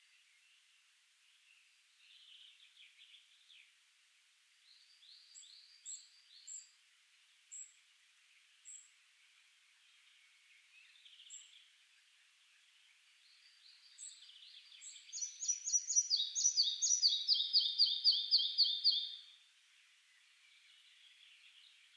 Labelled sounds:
Red-breasted Flycatcher (Ficedula parva)
- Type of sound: song